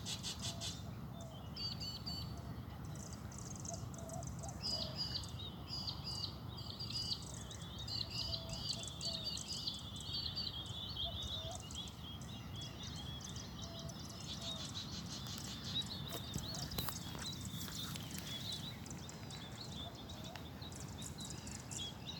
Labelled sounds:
Red-backed Fairywren (Malurus melanocephalus)
- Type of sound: call